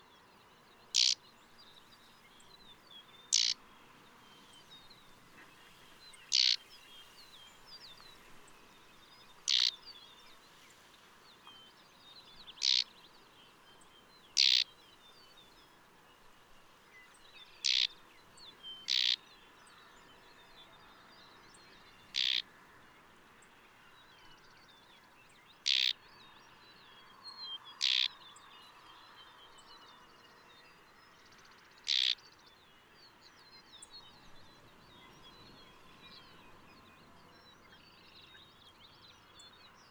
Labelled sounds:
Sedge Wren (Cistothorus stellaris)